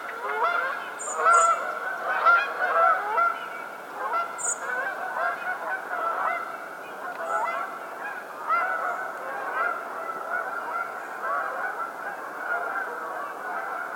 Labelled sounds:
Canada Goose (Branta canadensis)
- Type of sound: flight call